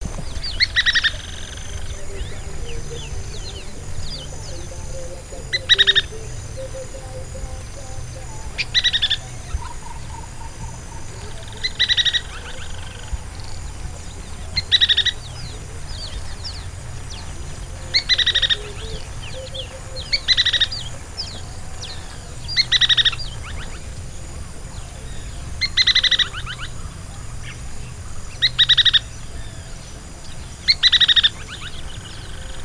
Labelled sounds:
Dark-breasted Spinetail (Synallaxis albigularis)
- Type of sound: song
- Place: Itapiranga, Amazonas, Brazil
- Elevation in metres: 10
- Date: 2016-07-02 09:30